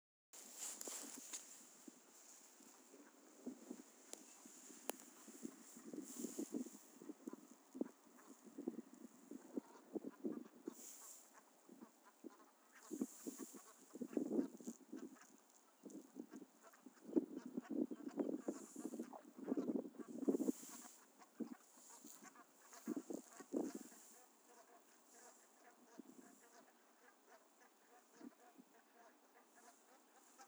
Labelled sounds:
Brant Goose (Branta bernicla)
- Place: Wellfleet, Barnstable County, Massachusetts, United States
- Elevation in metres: 0
- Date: 2023-12-26 13:30